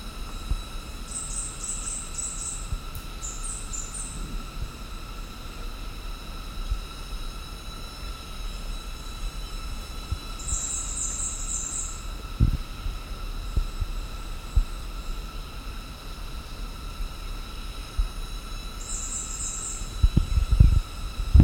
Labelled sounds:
Fire-breasted Flowerpecker (Dicaeum ignipectus)